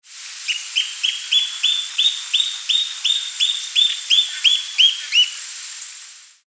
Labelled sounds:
Olivaceous Woodcreeper (Sittasomus griseicapillus)
- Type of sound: song
- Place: Acambuco, Tartagal, Salta, Argentina
- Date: 2005-03-10